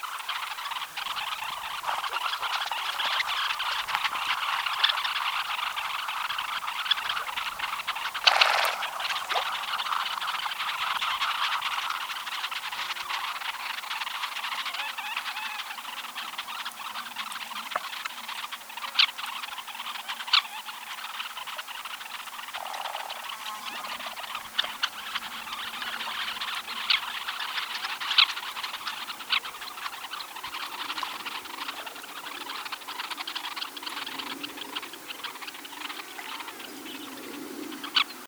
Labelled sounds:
Red-necked Phalarope (Phalaropus lobatus)
- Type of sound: call